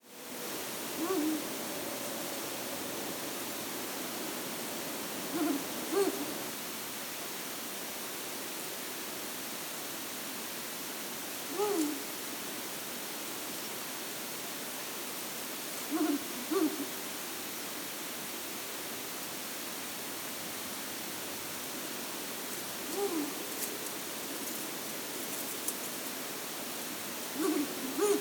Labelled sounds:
Ural Owl (Strix uralensis)
- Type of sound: male song(compound hooting)
- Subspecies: japonica
- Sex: male
- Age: adult
- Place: Suburbs of Sapporo, Hokkaido, Japan
- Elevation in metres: 20
- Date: 2020-04-17 20:38
- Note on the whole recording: The male was singing just like humming voice. Recorded next to the nest where the female is incubating. HPF. Time intervals between songs were shortened